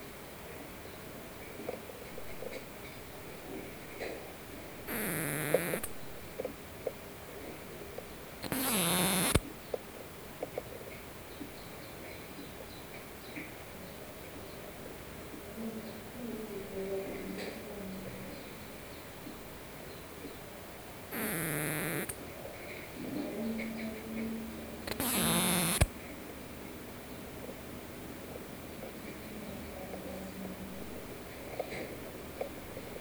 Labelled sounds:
Poecilimon pulcher
- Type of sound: calling song
- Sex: male
- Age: adult
- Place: Aydin, Dilek Yarimadasi Milli Parki (ca. 20 km wsw Söke) (27° 12' E, 37° 42' N), elev. 5 m, coll. K.-G. Heller, location: loc_HEL00002, Turkey
- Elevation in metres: 5
- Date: 2000-06-12
- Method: studio recording
- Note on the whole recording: original filename: POPU0007.wav, Mikro bei 3321, 3322 daneben singend